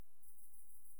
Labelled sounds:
Speckled Bush-cricket (Leptophyes punctatissima)
- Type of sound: calling song
- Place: Vaals, Vijlen, Groenenweg, Netherlands
- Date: 2017-09-01 22:00